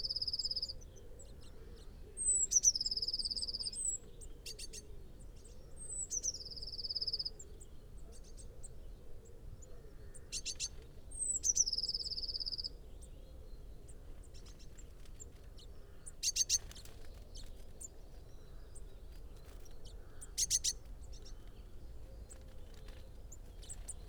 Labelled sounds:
Eurasian Blue Tit (Cyanistes caeruleus)